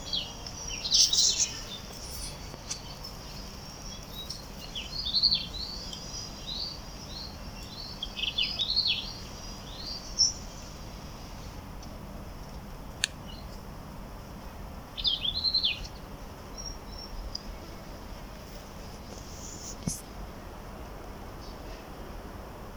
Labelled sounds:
Senegal Eremomela (Eremomela pusilla)
- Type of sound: call, song
- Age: adult
- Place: Gwarinpa Estate, Abuja, Federal Capital Territory, Nigeria
- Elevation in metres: 460
- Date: 2020-12-23 16:30